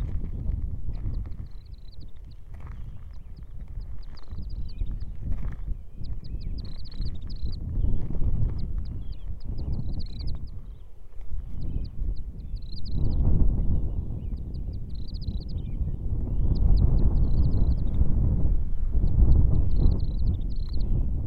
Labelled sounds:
Buff-winged Cinclodes (Cinclodes fuscus)
- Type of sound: song